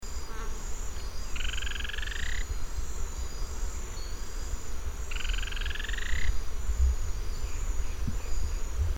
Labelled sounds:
Yellow Tyrannulet (Capsiempis flaveola)
- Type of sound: song
- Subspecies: flaveola
- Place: Forestal Belga (Cruce Caballero), San Pedro, Misiones, Argentina
- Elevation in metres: 420
- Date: 2019-10-13 10:00